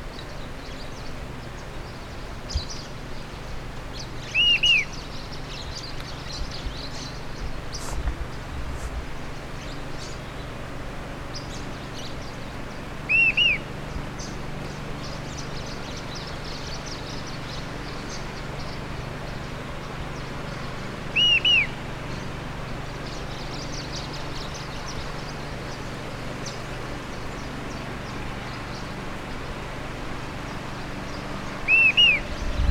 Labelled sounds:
Yellow-crowned Tyrannulet (Tyrannulus elatus)
- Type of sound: song